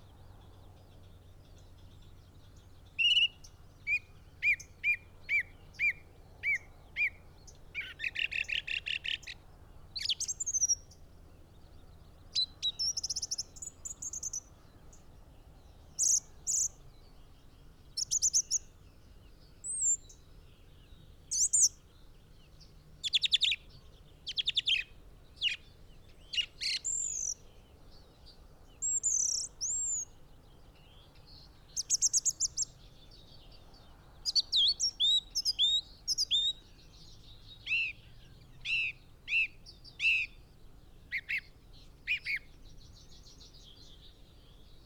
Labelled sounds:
Song Thrush (Turdus philomelos)
- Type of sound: song